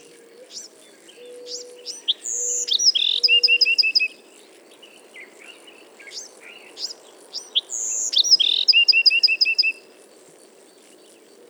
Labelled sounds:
Bewick's Wren (Thryomanes bewickii)